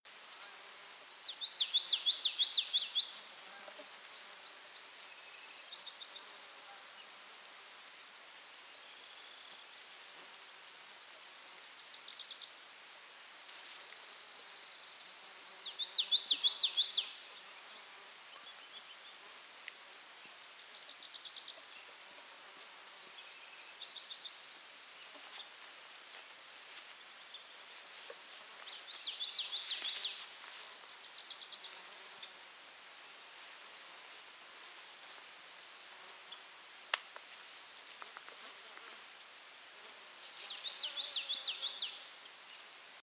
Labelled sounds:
Common Yellowthroat (Geothlypis trichas)
- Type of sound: song
- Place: Division No. 18, Unorganized (near Pinehouse), Division No. 18, Saskatchewan, Canada
- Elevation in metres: 440
- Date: 2018-06-19 07:35
- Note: High pass filter and amplification were done to reduce mosquito noise and enhance recording. At Saskatchewan Breeding Bird Atlas point count location 13VEE64 - 60